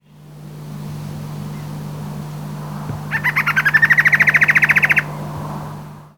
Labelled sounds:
Pectoral Antwren (Herpsilochmus pectoralis)
- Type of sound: song
- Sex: male
- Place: Santuario Ecológico de Pipa, State of Rio Grande do Norte., Brazil
- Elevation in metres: 40
- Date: 2005-09-01 11:00